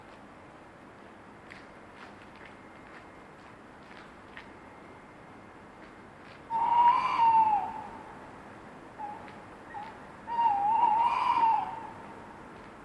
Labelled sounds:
Tawny Owl (Strix aluco)
- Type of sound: call, song
- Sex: male
- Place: Kraków, Kraków, małopolskie, Poland
- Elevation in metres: 20
- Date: 2015-05-18 2:00